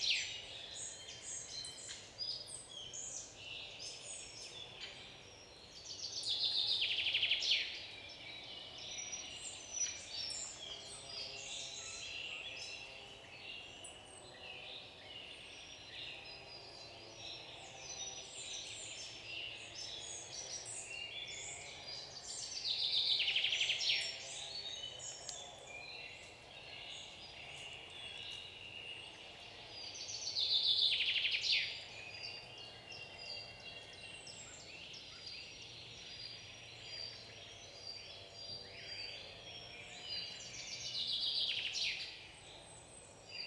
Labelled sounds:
Common Chaffinch (Fringilla coelebs)
- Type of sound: song